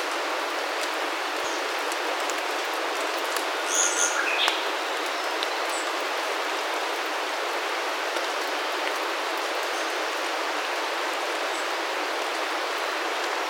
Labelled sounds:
Japanese Pygmy Woodpecker (Yungipicus kizuki)
- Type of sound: song